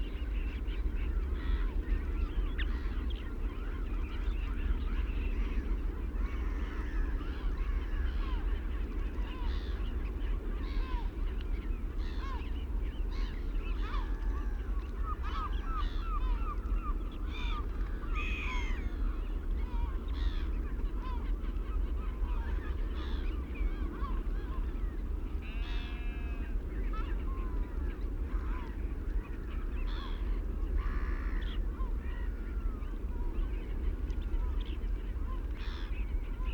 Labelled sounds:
Black-headed Gull (Chroicocephalus ridibundus)